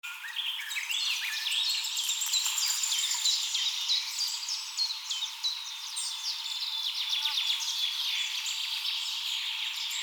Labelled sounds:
Wood Warbler (Phylloscopus sibilatrix)
- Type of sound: call, song
- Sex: male
- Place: Urzhumskoye lesnichestvo, Zvenigovsky District, Mari El Republic, Russian Federation
- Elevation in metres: 70
- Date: 2014-05-22 08:30